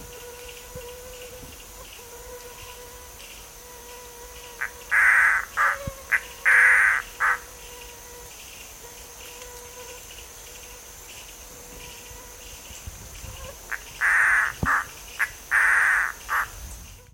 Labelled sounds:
Mato Grosso Antbird (Cercomacra melanaria)
- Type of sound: song